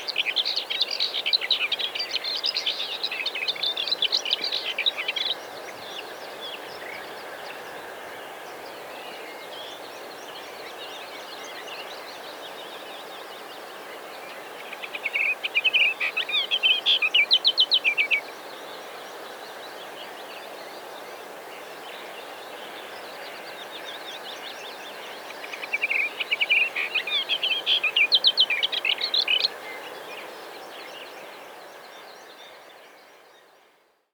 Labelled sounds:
Booted Warbler (Iduna caligata)
- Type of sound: song